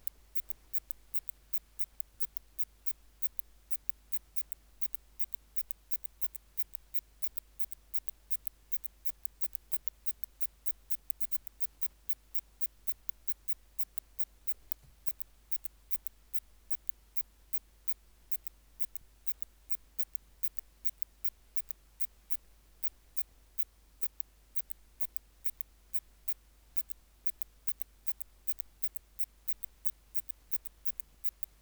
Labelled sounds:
Sickle-bearing Bush-cricket (Phaneroptera falcata)